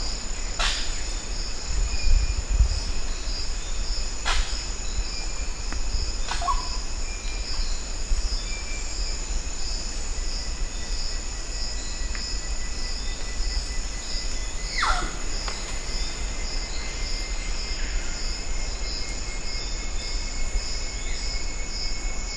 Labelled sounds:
Casqued Oropendola (Cacicus oseryi)
- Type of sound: call?